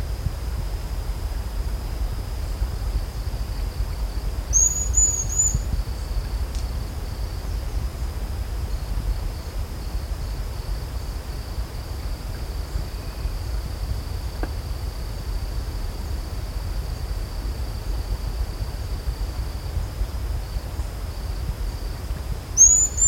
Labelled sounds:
Bronze-olive Pygmy Tyrant (Pseudotriccus pelzelni)
- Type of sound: song